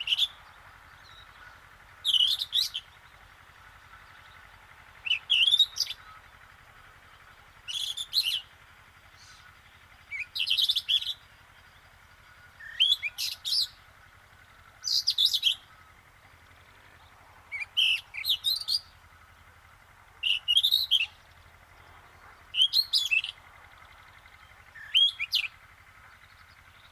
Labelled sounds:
Rufous-tailed Scrub Robin (Cercotrichas galactotes)